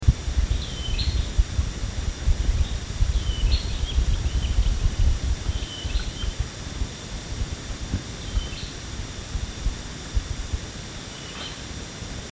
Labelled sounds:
Olive-backed Tailorbird (Orthotomus sepium)
- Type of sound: call
- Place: Carita, Banten Province, Java, Indonesia
- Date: 1994-09-21